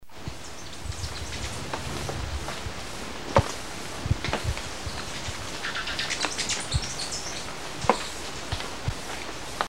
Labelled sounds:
Collared Inca (Coeligena torquata)
- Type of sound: song
- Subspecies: torquata
- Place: Entre La Romelia y El Planchon (PNN Munchique), Charguayaco, Vereda La Romelia, Mpio El Tambo, Cauca, Colombia
- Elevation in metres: 2300
- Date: 2000-09-29 07:29
- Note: In persecution